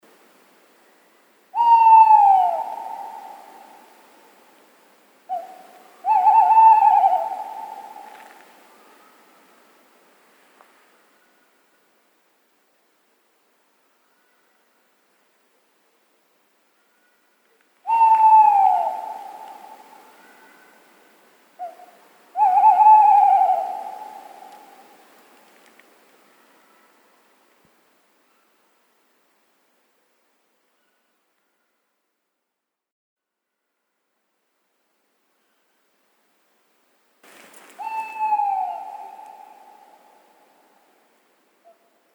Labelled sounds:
Tawny Owl (Strix aluco)
- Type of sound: song
- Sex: male
- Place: Gmina Iłowo-Osada (near Narzym), Działdowo County, Warmińsko-mazurskie, Poland
- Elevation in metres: 160
- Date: 2013-04-27 21:00